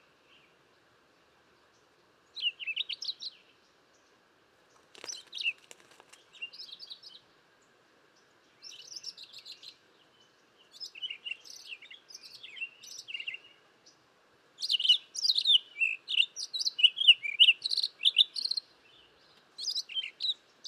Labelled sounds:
Townsend's Solitaire (Myadestes townsendi)